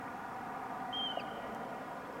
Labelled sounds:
European Golden Plover (Pluvialis apricaria)
- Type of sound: nocturnal flight call
- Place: BARONVILLE Ma campagne (near Beauraing), Namur, Wallonie, Belgium
- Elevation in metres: 180
- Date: 2022-02-23 05:42